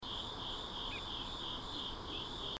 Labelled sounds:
Least Bittern (Ixobrychus exilis)
- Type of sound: nocturnal flight call
- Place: Elkins Park, PA, United States
- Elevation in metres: 60
- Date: 2016-09-12 05:48